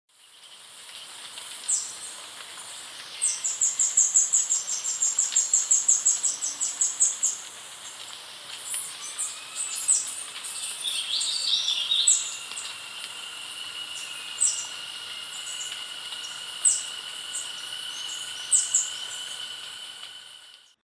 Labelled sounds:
Rusty-winged Barbtail (Premnornis guttuliger)
- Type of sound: call, song
- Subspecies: guttuliger
- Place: Pichincha: Tandayapa ridge 3 km SSW Tandayapa, Ecuador
- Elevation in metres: 2200